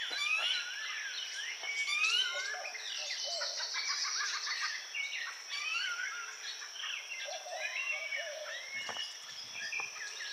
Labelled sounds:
Clay-colored Thrush (Turdus grayi)